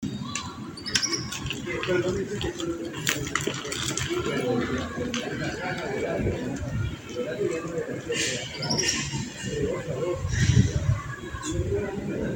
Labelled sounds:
Tropical Kingbird (Tyrannus melancholicus)
- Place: Manta, Manta, Manabí, Ecuador
- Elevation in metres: 50
- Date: 2022-08-08 09:38